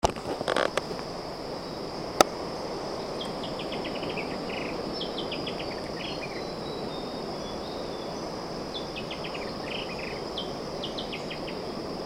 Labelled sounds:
Norfolk Robin (Petroica multicolor)
- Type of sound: song
- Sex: male
- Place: Burnt Pine, Australia
- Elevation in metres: 160
- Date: 2013-01-28 08:30